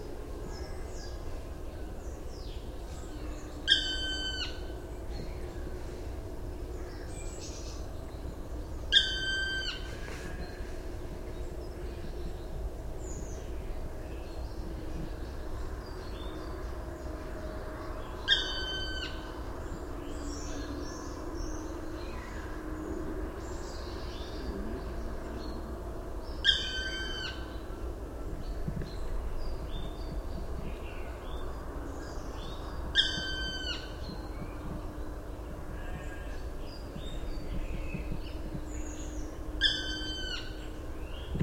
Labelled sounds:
Black Woodpecker (Dryocopus martius)